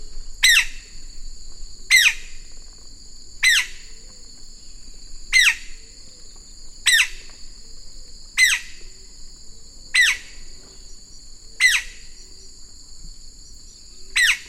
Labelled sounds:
White-bellied Woodpecker (Dryocopus javensis)
- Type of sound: call
- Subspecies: parvus
- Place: Linggi, Simeulue, Indonesia
- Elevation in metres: 50
- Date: 2019-07-12 08:00